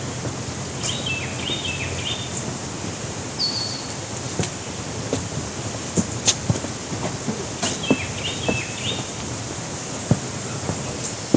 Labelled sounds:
Carolina Wren (Thryothorus ludovicianus)
- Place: Burlington, Regional Municipality of Halton, Ontario, Canada
- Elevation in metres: 240
- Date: 2021-06-21 18:30